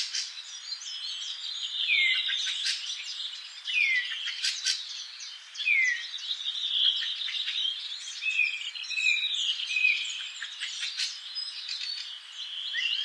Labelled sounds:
Song Thrush (Turdus philomelos)
- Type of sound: song